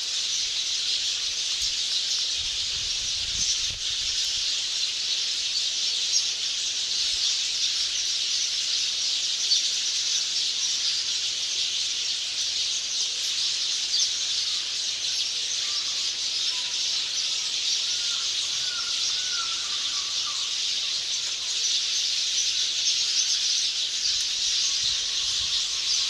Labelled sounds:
House Sparrow (Passer domesticus)
- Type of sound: call